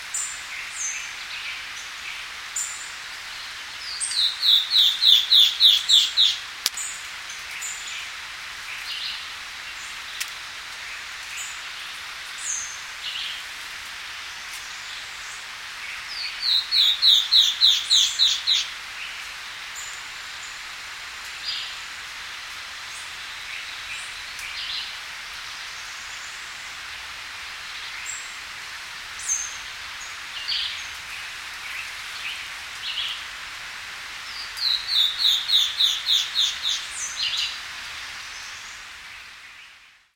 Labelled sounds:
Star-throated Antwren (Rhopias gularis)
- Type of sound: song